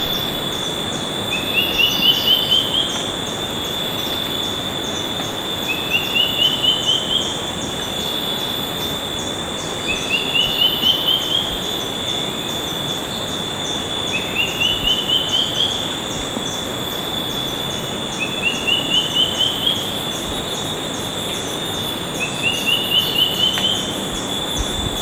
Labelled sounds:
Square-tailed Drongo-Cuckoo (Surniculus lugubris)
- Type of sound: song
- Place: Carita, West Java, Indonesia
- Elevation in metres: 240
- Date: 1996-04-01